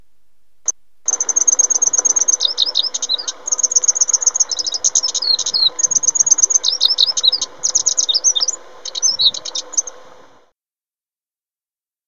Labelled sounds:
Broad-tailed Grassbird (Schoenicola platyurus)
- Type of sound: courtship
- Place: Ponmudi, Thiruvananthapuram, India
- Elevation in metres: 1050
- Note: Ponmudi, Thiruvananthapuram